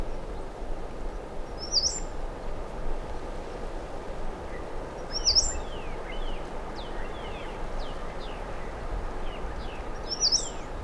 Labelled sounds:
Cabanis's Wren (Cantorchilus modestus)
- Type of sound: song
- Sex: male
- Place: Cayo, Mountain Pine Ridge Forest Reserve, Cooma Cairn Road, Belize
- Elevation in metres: 510
- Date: 2016-05-13 17:30
- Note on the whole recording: Sparse pine forest with dense understory. I phrase only. Same individual as XC319125, XC319128, XC319129. Field Number: BZ2016 JRS 100